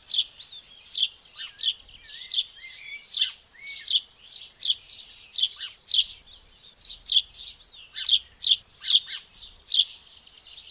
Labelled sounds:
House Sparrow (Passer domesticus)